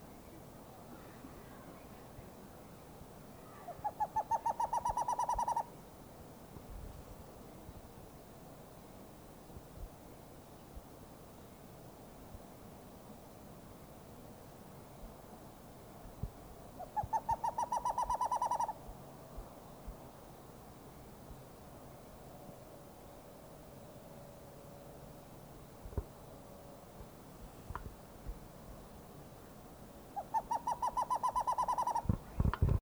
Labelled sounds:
Western Screech Owl (Megascops kennicottii)
- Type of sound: call